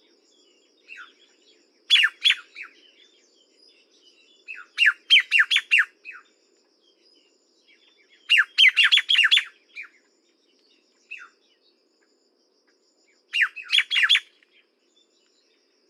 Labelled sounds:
Masked Laughingthrush (Pterorhinus perspicillatus)
- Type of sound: call